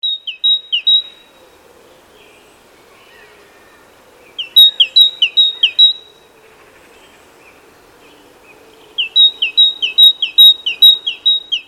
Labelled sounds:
Great Tit (Parus major)
- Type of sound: song
- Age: adult
- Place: Great Britain (near Trimpley), Worcestershire, England, United Kingdom
- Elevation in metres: 60
- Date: 2021-02-27 09:00
- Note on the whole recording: None modified or filtered